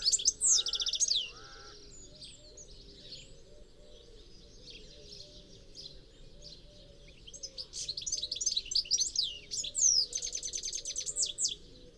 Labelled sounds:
European Goldfinch (Carduelis carduelis)